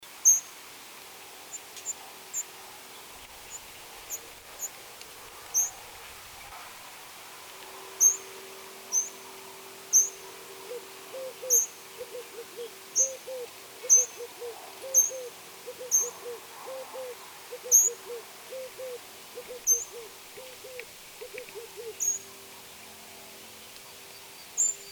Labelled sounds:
Yellow Bishop (Euplectes capensis)
- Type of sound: call
- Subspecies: capensis
- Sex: male
- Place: Kwaa ttu camp, Swartland Local Municipality, West Coast DC, Western Cape, South Africa
- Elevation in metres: 80
- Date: 2019-10-20 17:55